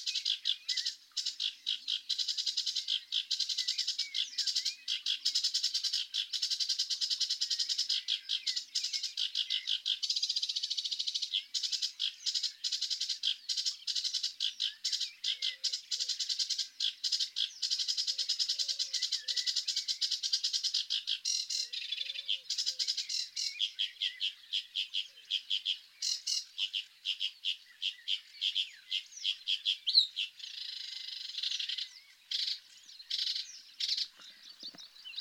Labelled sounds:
Sedge Warbler (Acrocephalus schoenobaenus)
- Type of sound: song